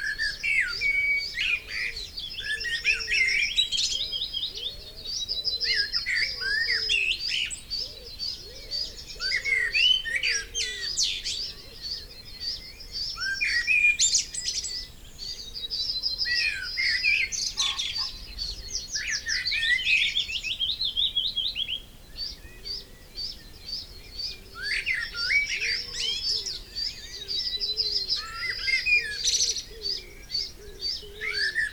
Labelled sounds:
Willow Warbler (Phylloscopus trochilus)